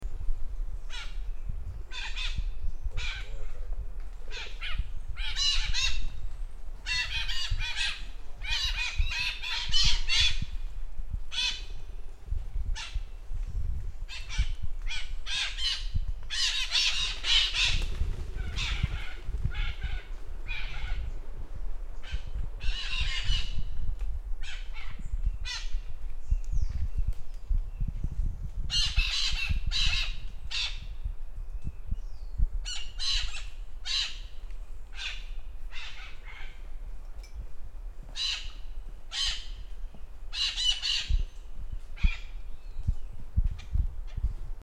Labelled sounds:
Golden-plumed Parakeet (Leptosittaca branickii)
- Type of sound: call
- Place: R. N. Rio Blanco, Caldas, Colombia
- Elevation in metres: 2800
- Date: 2008-02-10 17:50
- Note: At last! Again, wonderful birds (for the so-called 'Wonderful Birds', Rio Blanco seems to be a hotspot ;-))